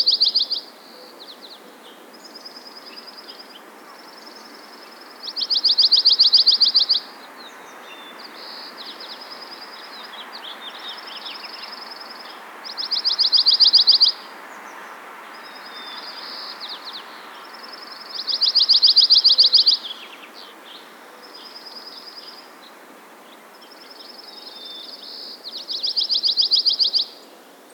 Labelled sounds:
Dark-eyed Junco (Junco hyemalis)
- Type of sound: song